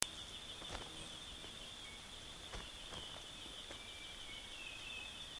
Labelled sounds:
Yellow-backed Oriole (Icterus chrysater)
- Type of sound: song
- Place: La Luchata, above Galan, Serrania de los Yariguies, Santander, Colombia
- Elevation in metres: 2000